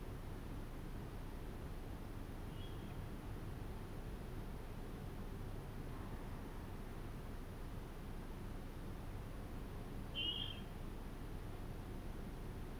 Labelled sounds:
Water Rail (Rallus aquaticus)
- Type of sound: nocturnal flight call
- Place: Tredrez, France
- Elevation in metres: 10
- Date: 2020-04-15 23:00